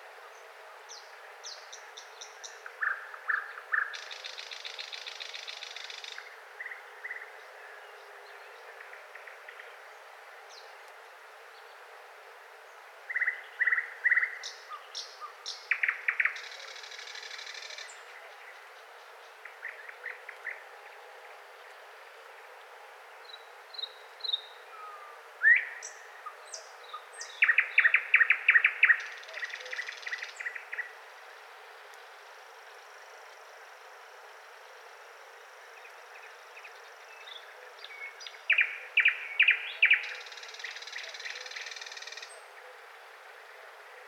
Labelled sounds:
Thrush Nightingale (Luscinia luscinia)
- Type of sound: song